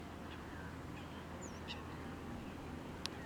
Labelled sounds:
Coal Tit (Periparus ater)
- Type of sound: flight call
- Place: Wijk bij Duurstede, Wijk bij Duurstede, Utrecht, Netherlands
- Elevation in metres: 4
- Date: 2019-10-30 10:13
- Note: Flight call given during autumn migration